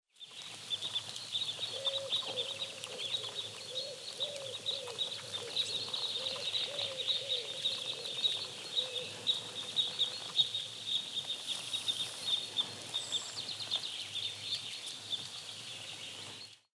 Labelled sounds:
Parrot Crossbill (Loxia pytyopsittacus)
- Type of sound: flight call
- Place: Östervåla area, Uppland, Sweden
- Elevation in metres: 50
- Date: 2012-04-15 06:00